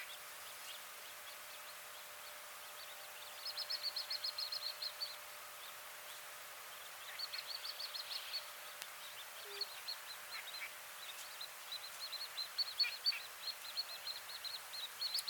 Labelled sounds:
Little Grebe (Tachybaptus ruficollis)
- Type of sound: call